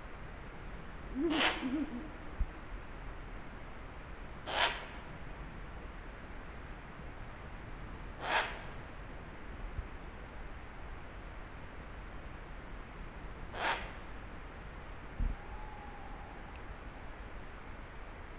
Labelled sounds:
Ural Owl (Strix uralensis)